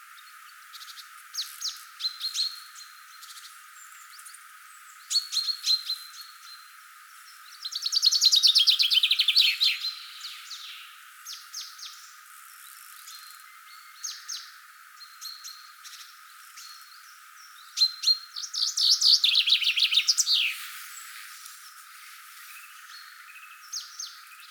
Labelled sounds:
Common Chaffinch (Fringilla coelebs)
- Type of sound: song